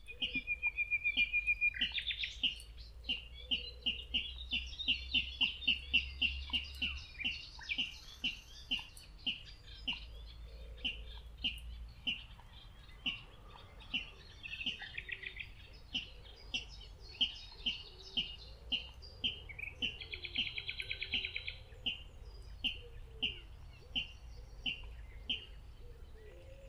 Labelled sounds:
Water Rail (Rallus aquaticus)
- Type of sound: song
- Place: Oder-Spree (near Tauche), Brandenburg, Germany
- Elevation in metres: 40
- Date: 2020-05-09 07:41